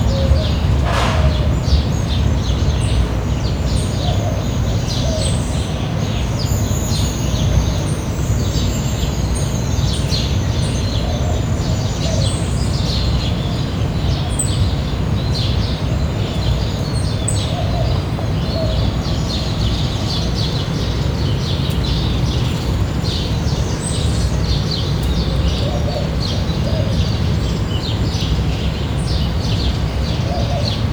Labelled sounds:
White-winged Dove (Zenaida asiatica)
- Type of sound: song